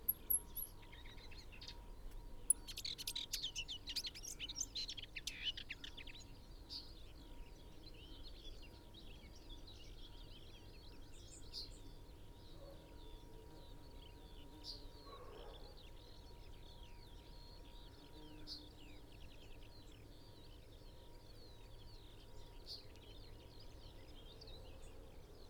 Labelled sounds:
Lesser Whitethroat (Curruca curruca)
- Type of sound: song
- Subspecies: curruca
- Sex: male
- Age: adult
- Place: Ryedale District (near Helperthorpe), North Yorkshire, England, United Kingdom
- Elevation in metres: 110
- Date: 2022-04-25 06:54